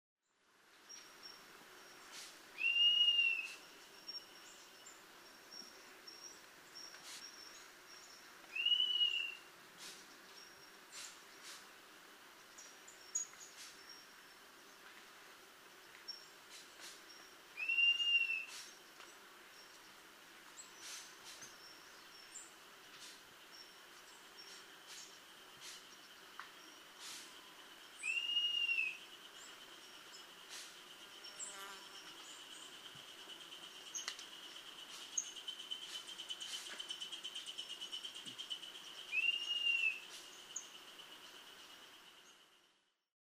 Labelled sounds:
Spectacled Tyrannulet (Zimmerius improbus)